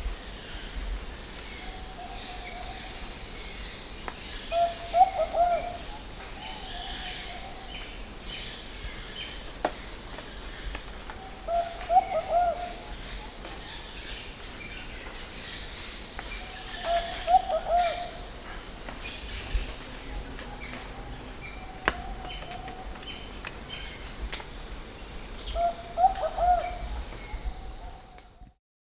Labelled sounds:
Short-billed Pigeon (Patagioenas nigrirostris)
- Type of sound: song